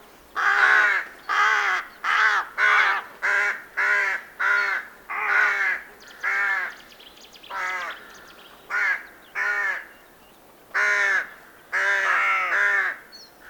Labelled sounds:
Rook (Corvus frugilegus)
- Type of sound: call
- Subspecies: frugilegus
- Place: Zolotaya Niva, Kazakhstan
- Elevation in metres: 167
- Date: 2011-05-09 16:07